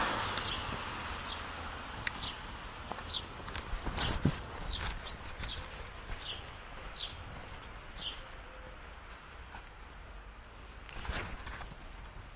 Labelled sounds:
House Sparrow (Passer domesticus)
- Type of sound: song
- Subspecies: domesticus
- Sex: male
- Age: adult
- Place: Gmina Kęty (near Kęty), Powiat oświęcimski, Małopolskie, Poland
- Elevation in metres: 280
- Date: 2022-04-01 13:50
- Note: singing from a garden